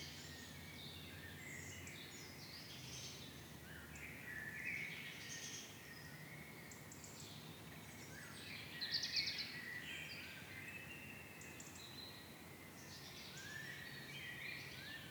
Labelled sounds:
European Robin (Erithacus rubecula)
- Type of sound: song